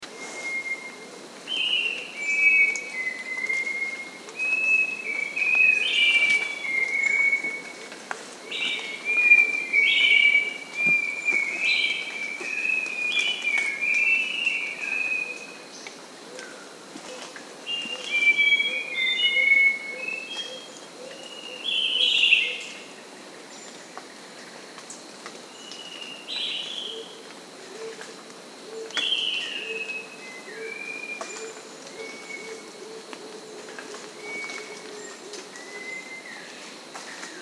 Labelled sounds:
Chestnut-breasted Cuckoo (Cacomantis castaneiventris)
- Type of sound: song
- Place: Arfak Mountain Trek, near Mokwan Village, Irian Jaya Barat, Papua, Indonesia
- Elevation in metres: 1400
- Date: 2013-08-07 11:47
- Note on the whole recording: Two birds interacting, calling from high in the canopy - same birds as on XC163134